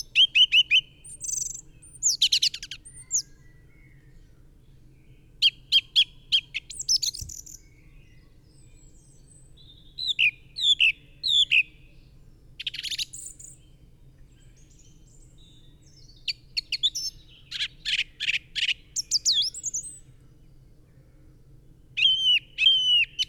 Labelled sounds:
Song Thrush (Turdus philomelos)
- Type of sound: song